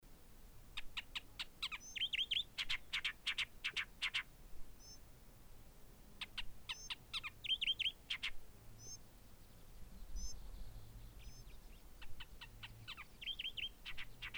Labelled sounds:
Brown-backed Mockingbird (Mimus dorsalis)
- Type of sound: song
- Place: Rio Seco, Yavi, Jujuy, Argentina
- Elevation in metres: 3500
- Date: 2012-02-14 13:00